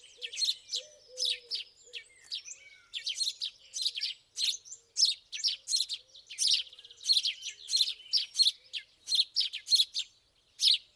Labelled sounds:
House Sparrow (Passer domesticus)
- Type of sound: call